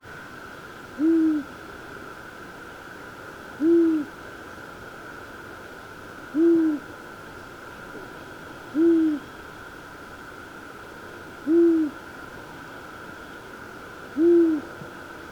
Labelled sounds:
Long-eared Owl (Asio otus)
- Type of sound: call, song, wingflap
- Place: Moraleja de Mata Cabras, Avila Province, Spain
- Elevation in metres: 800
- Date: 2013-03-30 20:35